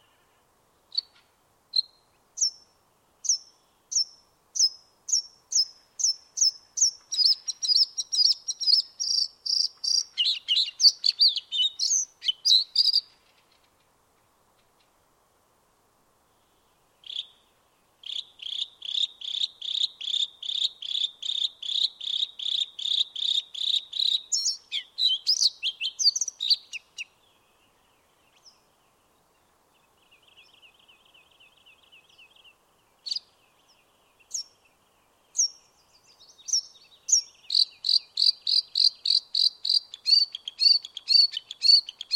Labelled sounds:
Bluethroat (Luscinia svecica)